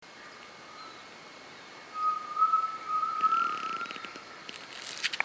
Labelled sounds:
Undulated Tinamou (Crypturellus undulatus)
- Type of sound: song
- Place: Porto Estrela, Mato Grosso, Brazil
- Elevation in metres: 230
- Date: 2017-09-06 05:30